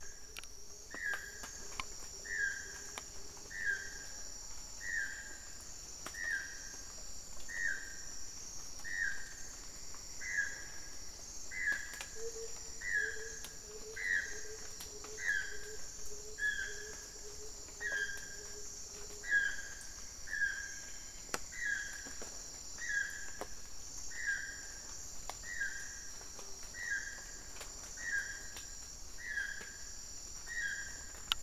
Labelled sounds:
Channel-billed Toucan (Ramphastos vitellinus)
- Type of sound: call
- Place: San Vicente, Orellana, Ecuador
- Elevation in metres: 220
- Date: 2014-08-01 10:00